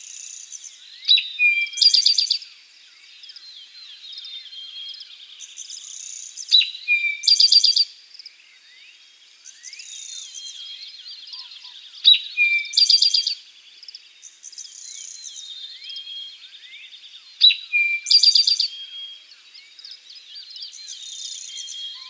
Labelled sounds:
Eastern Towhee (Pipilo erythrophthalmus)
- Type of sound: song